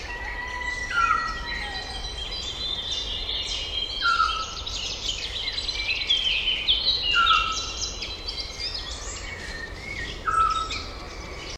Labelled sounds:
Eurasian Scops Owl (Otus scops)
- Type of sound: song